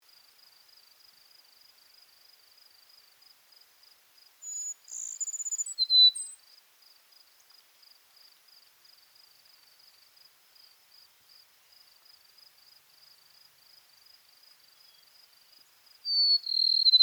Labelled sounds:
Cassin's Sparrow (Peucaea cassinii)
- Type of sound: song
- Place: Santa Margarita Ranch, Pima County, Arizona, United States
- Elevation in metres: 1100
- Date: 2019-07-19 06:30
- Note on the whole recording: About 15m away in grassland with mixed shrubs. near mesquite bosque